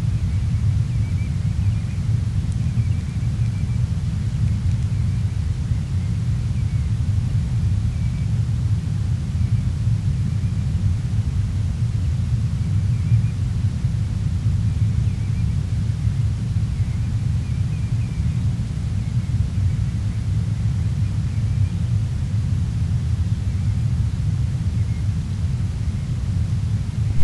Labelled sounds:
Common Redshank (Tringa totanus)
- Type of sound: nocturnal flight call